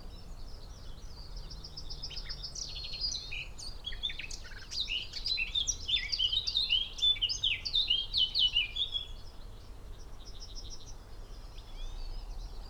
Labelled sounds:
Eurasian Blackcap (Sylvia atricapilla)
- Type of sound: song